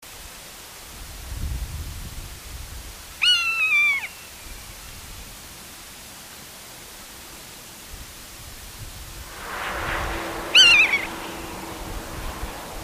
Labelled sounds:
Common Buzzard (Buteo buteo)
- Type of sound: call
- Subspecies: insularum
- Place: Cortijo, Fuerteventura, Spain
- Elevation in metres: 40
- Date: 2008-03-03 09:30
- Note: alarm calls of bird taking flight